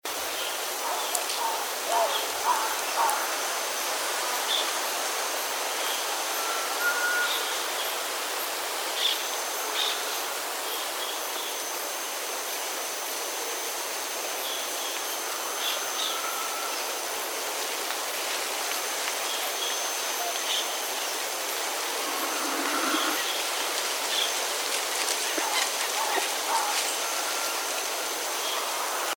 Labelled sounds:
Elegant Trogon (Trogon elegans)
- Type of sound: song
- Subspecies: elegans
- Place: PN Santa Rosa, Guanacaste, Costa Rica
- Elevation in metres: 280
- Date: 2001-03-31 17:00
- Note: Distant song in response to playback. A male sitting about 2-3m up in open deciduous forest